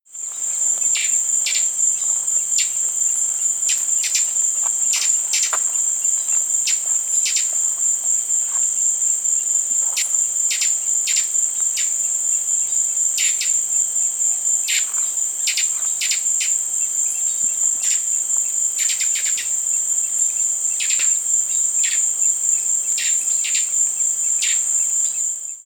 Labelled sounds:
Fulvous-crested Tanager (Tachyphonus surinamus)
- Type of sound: call
- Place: Montsinéry-Tonnegrande, Rivière des Cascades, French Guiana
- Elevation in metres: 10
- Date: 2020-08-31 17:30